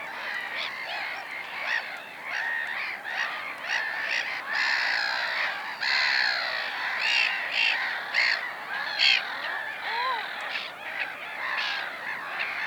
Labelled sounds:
Gull at